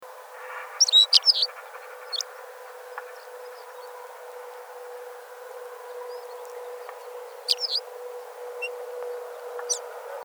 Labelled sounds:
White-rumped Snowfinch (Onychostruthus taczanowskii)
- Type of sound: call, song
- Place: Sichuan; Flower Lake on the edge of the Tibetan Plateau, nr Ruo Er Gai, China
- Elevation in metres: 3400
- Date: 2012-05-29 14:05
- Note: Due to excessive wind noise I had to filter this cut. Same bird(s) as on XC110999. Recording made near the main road, about 4km from the lake